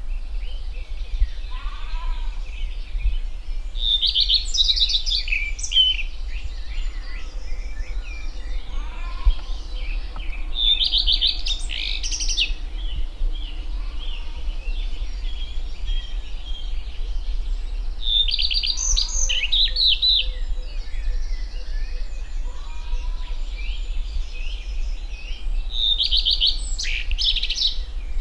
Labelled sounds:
Common Redstart (Phoenicurus phoenicurus)
- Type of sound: song